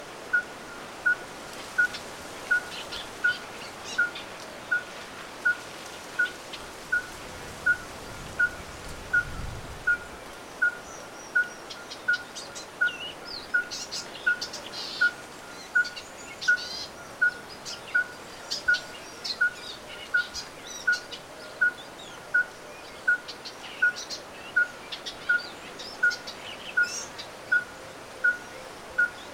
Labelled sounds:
Yellow-fronted Tinkerbird (Pogoniulus chrysoconus)
- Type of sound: song
- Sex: male
- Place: Kataba1 (near Diannah), Bignona, Région de Ziguinchor, Senegal
- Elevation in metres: 10
- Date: 2023-12-10 16:00
- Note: +12dB. A bit sound from the wind in the trees